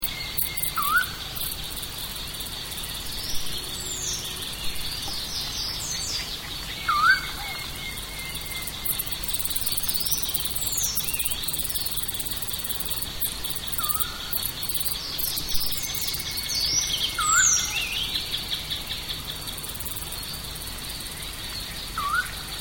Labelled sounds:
Short-tailed Nighthawk (Lurocalis semitorquatus)
- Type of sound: dawn song
- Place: Parque Estadual Intervales, SP, Brazil
- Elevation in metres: 830
- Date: 2005-12-11 6:00
- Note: Calling while flying overhead